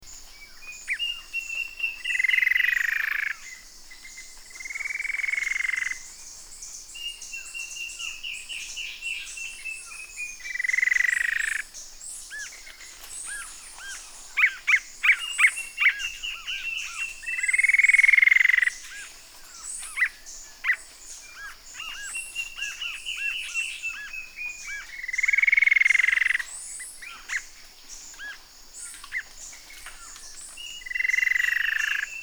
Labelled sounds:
Spot-backed Antwren (Herpsilochmus dorsimaculatus)
- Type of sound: call, song
- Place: Mitu, Vaupes, Colombia
- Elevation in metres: 190
- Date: 2011-06-09 07:50
- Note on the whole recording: song and call in response to playback, from a bird moving with a canopy flock